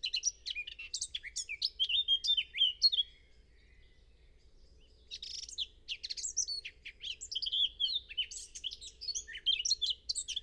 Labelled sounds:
Eurasian Blackcap (Sylvia atricapilla)
- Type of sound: song